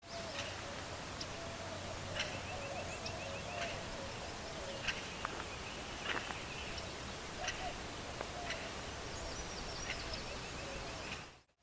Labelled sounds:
Ringed Kingfisher (Megaceryle torquata)
- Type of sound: Flight call
- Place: Garner St Pk, Uvalde Co., TX, United States